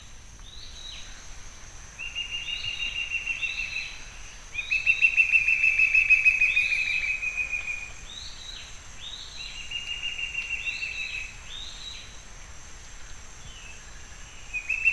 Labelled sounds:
East Amazonian Fire-eye (Pyriglena leuconota)
- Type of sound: song
- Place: Carajás, Salobo area, Pará, Brazil
- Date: 2005-01-19 11:00
- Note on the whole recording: ID certainty 100%. (Archiv. tape 356 side A track 14 seq. A)